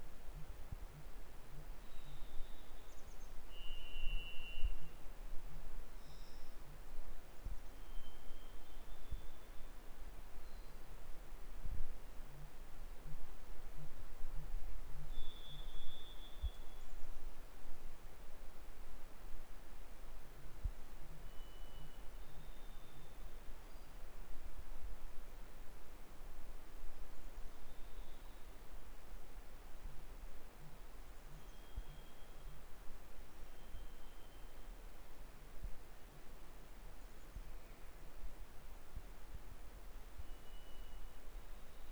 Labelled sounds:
Varied Thrush (Ixoreus naevius)
- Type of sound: song